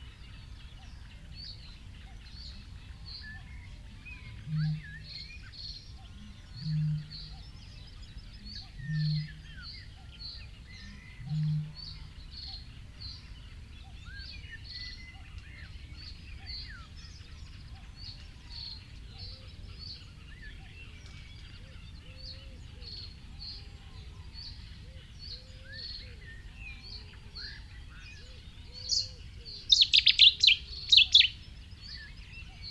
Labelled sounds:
Eurasian Bittern (Botaurus stellaris)
- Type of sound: song